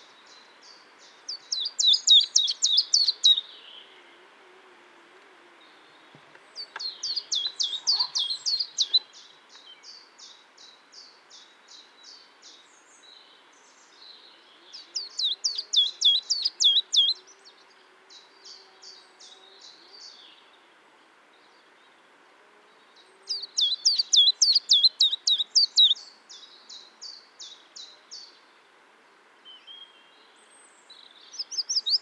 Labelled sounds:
Willow Warbler (Phylloscopus trochilus)